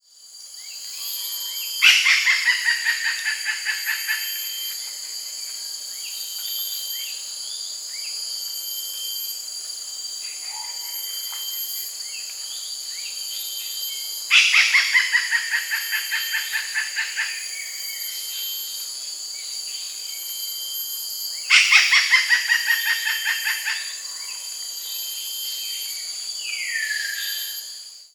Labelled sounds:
Stork-billed Kingfisher (Pelargopsis capensis)
- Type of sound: call
- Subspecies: malaccensis
- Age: adult
- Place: Upper Peirce Forest, Singapore
- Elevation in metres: 50
- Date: 2021-04-05 09:00